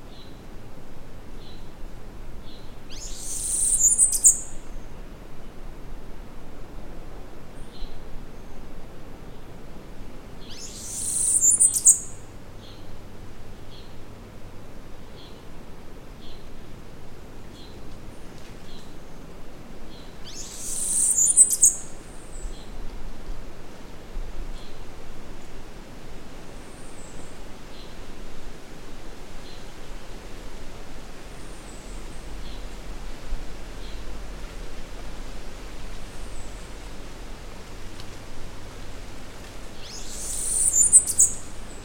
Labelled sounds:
Bananaquit (Coereba flaveola)
- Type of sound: song